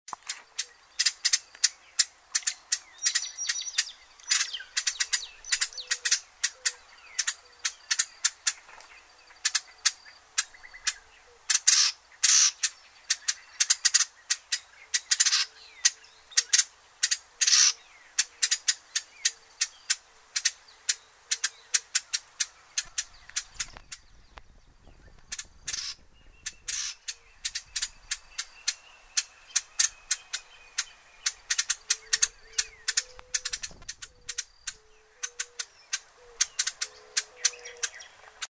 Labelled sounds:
Superciliated Wren (Cantorchilus superciliaris)
- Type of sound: call
- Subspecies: baroni
- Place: Bosque de Pómac, Lambayeque, Peru
- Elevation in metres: 80
- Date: 2011-01-09